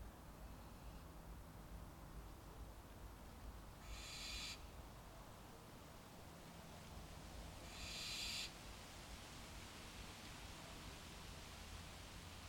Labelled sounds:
Western Barn Owl (Tyto alba)